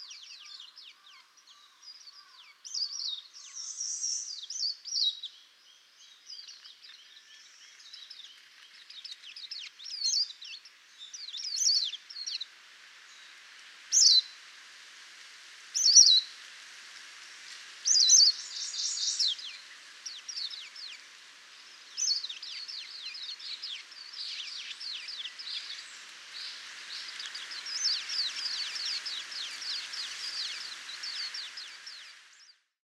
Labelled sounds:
Warbling White-eye (Zosterops japonicus)